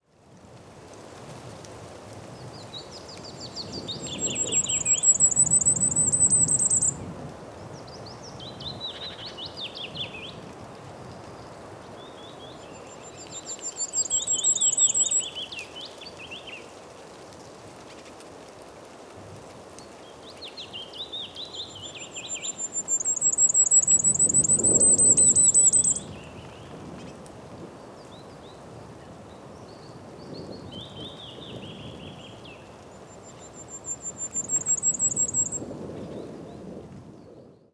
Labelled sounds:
Common Firecrest (Regulus ignicapilla)
- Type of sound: song
- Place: Gmina Wyry (near Wyry), mikołowski, śląskie, Poland
- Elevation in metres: 260
- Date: 2021-04-26 17:07
- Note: Coniferous forest, ME 66, Tascam DR-100 MK III